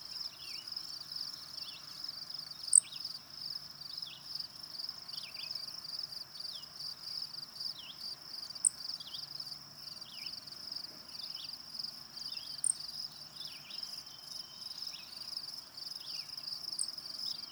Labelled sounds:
Grasshopper Sparrow (Ammodramus savannarum)